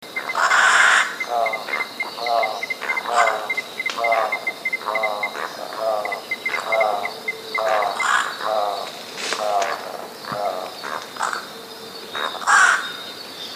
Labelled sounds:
Spot-billed Toucanet (Selenidera maculirostris)
- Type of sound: call, song
- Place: Tibagi river edge, Londrina - PR, Brazil
- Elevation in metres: 440
- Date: 2009-05-24 07:30